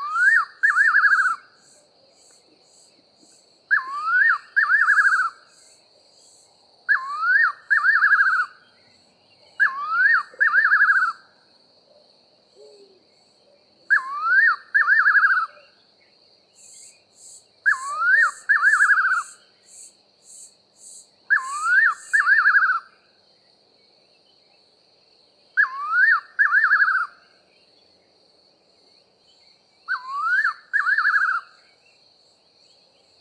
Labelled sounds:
Fiery-necked Nightjar (Caprimulgus pectoralis)
- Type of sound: song